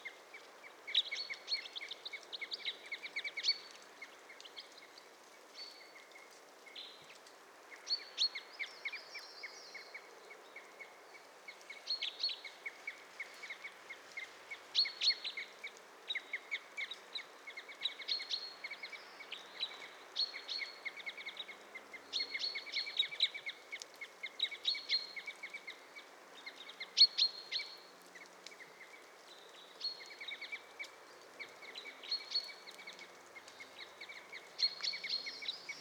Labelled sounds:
Red Crossbill (Loxia curvirostra)
- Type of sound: alarm call, call
- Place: Grande-Rivière Château, Jura, Bourgogne-Franche-Comté, France
- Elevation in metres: 1100
- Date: 2021-04-14 06:30